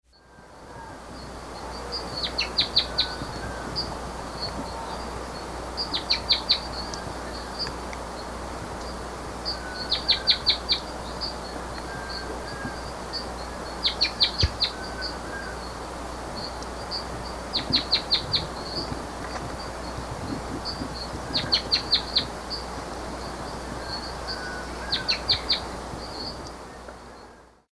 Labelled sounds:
Rufous-breasted Antpitta (Grallaricula leymebambae)
- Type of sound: call or alternate song
- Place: Piura: 3 km N of Ayabaca, Peru